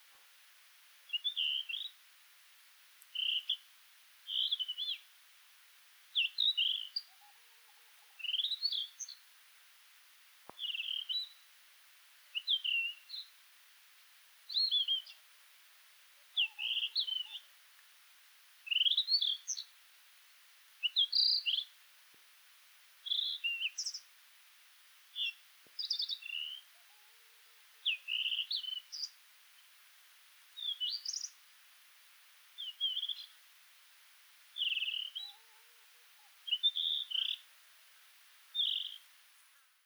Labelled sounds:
Rufous-tailed Scrub Robin (Cercotrichas galactotes)
- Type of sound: song